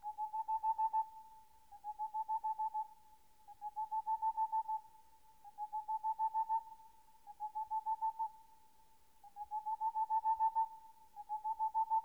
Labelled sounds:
Boreal Owl (Aegolius funereus)
- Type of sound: song
- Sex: female, male
- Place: Gmina Szudziałowo, Sokółka County, podlaskie, Poland
- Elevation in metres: 190
- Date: 2017-04-07 23:30
- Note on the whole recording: from 00:24 near the female